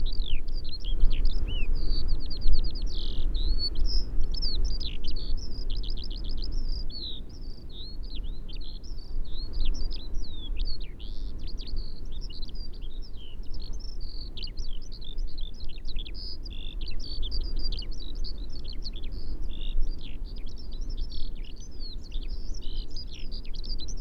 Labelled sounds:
Eurasian Skylark (Alauda arvensis)
- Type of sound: song